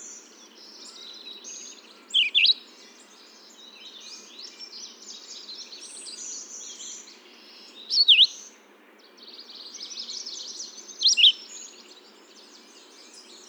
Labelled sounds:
Philadelphia Vireo (Vireo philadelphicus)